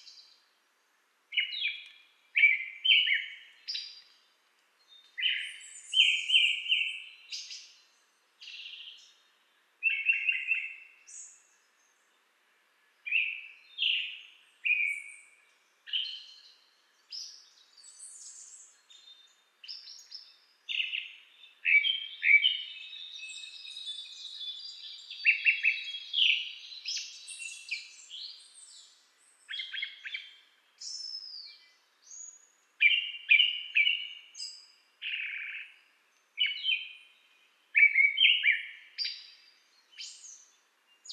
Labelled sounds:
Black Thrush (Turdus infuscatus)
- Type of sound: song